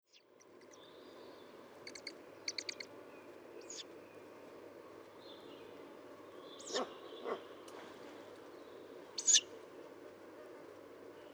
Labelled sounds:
Ural Owl (Strix uralensis)
- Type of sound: begging call, call
- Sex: female
- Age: juvenile
- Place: Filipstad, Värmlands län, Sweden
- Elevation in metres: 140
- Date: 2018-06-01 22:57